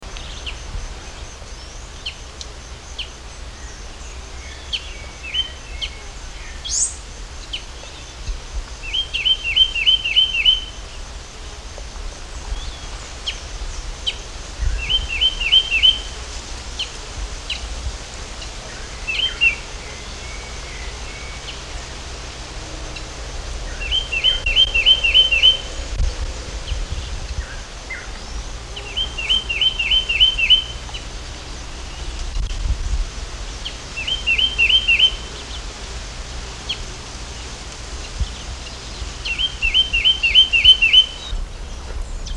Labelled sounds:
Lemon-chested Greenlet (Hylophilus thoracicus)
- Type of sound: song
- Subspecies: thoracicus
- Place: Estación Experimental Ubatuba, Ubatuba, São Paulo, Brazil
- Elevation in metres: 10
- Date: 2001-10-22 07:30